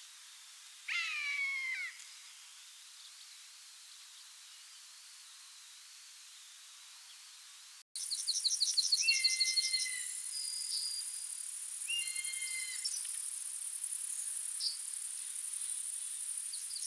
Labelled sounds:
Common Buzzard (Buteo buteo)